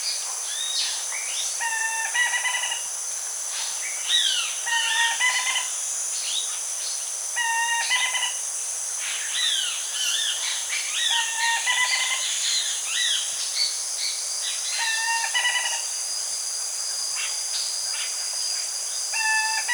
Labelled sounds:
Little Cuckoo (Coccycua minuta)
- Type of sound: call, song
- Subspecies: minuta
- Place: Sani Lodge, Sucumbíos, Ecuador
- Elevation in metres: 240
- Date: 2019-06-09 16:30